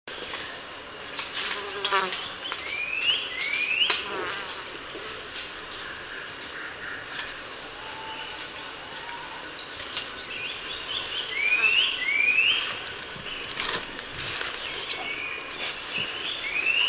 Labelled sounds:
Honeyguide Greenbul (Baeopogon indicator)
- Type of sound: call
- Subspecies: leucurus
- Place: Nyamibe Forest Central-East entrance, Ghana
- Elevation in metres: 190
- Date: 2016-01-16 14:10
- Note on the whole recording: ID only 90% certain